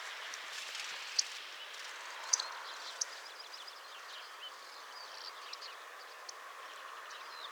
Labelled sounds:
Yellowhammer (Emberiza citrinella)
- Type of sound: flight call
- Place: Saint-Pierre, Jura, Bourgogne-Franche-Comté, France
- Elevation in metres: 850
- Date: 2021-03-26 07:30